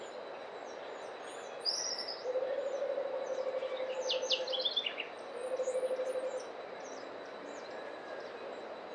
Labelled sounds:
Scaled Antpitta (Grallaria guatimalensis)
- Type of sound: song
- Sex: male
- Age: adult
- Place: Jardín, Antioquia, Colombia
- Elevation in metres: 1800
- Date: 2022-07-14 05:48